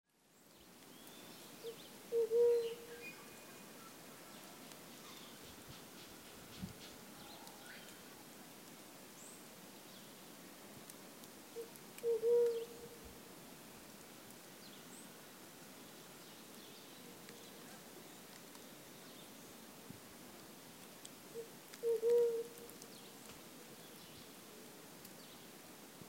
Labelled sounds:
White-tipped Dove (Leptotila verreauxi)
- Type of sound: song
- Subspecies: decolor
- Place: Reserva Natural La Ceiba (Zapotillo - Loja) Cabeza de Toro, Ecuador
- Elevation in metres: 460
- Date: 2014-02-16 10:30